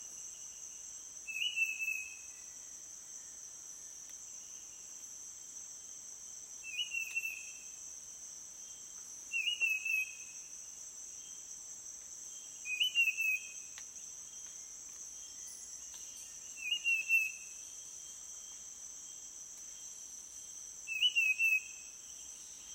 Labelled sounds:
White-breasted Wood Wren (Henicorhina leucosticta)
- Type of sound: song
- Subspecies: pittieri
- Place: Plantation Road, Panama Province, Panama
- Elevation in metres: 120
- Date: 2021-04-27 10:00
- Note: Singing from ground and 2m away